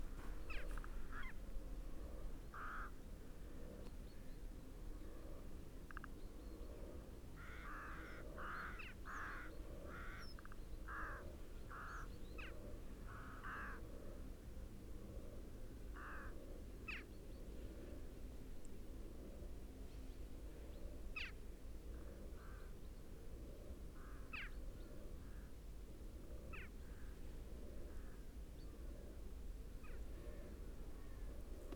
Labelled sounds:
Rook (Corvus frugilegus)
- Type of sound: call, flight call
- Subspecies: frugilegus
- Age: adult
- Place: Ryedale District (near Helperthorpe), North Yorkshire, England, United Kingdom
- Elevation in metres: 80
- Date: 2021-01-24 07:53